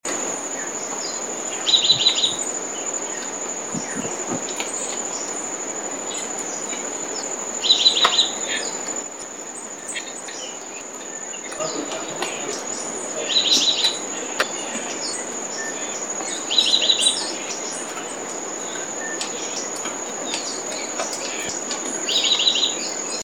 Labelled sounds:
Orange-crowned Euphonia (Euphonia saturata)
- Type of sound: song
- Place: Pichincha: Mashpi Shungo Reserve 500 m NNW Mashpi Artisanal Chocolate Farm, Ecuador
- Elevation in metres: 650
- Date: 2017-10-30 11:00